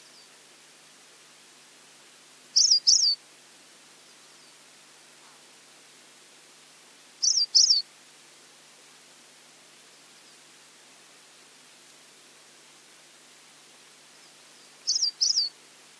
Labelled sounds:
Hume's Leaf Warbler (Phylloscopus humei)
- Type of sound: call